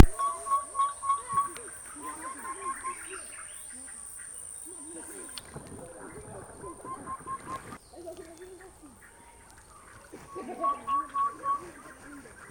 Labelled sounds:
White-spotted Flufftail (Sarothrura pulchra)
- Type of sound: song
- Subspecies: pulchra
- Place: Aboabo, Ghana
- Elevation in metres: 100
- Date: 2021-11-05 11:00